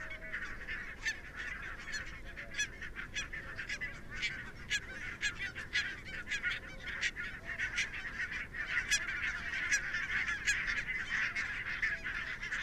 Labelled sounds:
Barnacle Goose (Branta leucopsis)